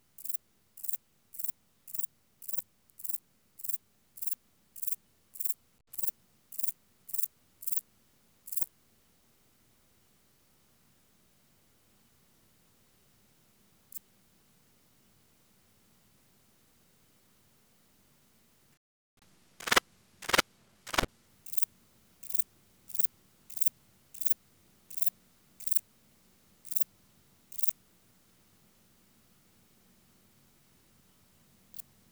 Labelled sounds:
Bog Bush-cricket (Metrioptera brachyptera)
- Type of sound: calling song
- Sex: male
- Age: adult
- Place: Buurserzand, Meueboersven, Netherlands
- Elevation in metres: 30
- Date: 1993-08-01
- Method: studio recording
- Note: 1m, roep, geen lamp, opn.n.6>7, 3cm, 21°C, setting:7, social: m